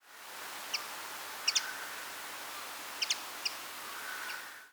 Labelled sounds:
Common Linnet (Linaria cannabina)
- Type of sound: flight call
- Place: Tartu, Tartu City, Tartu maakond, Estonia
- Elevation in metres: 70
- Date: 2023-07-21 06:30